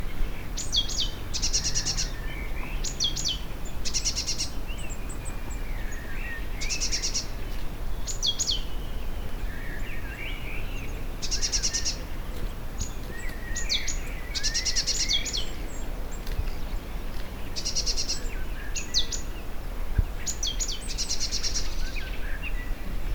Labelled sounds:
Great Tit (Parus major)
- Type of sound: call
- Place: Brandenburg (near Zehdenick), Brandenburg, Germany
- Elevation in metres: 50
- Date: 2017-03-11 16:00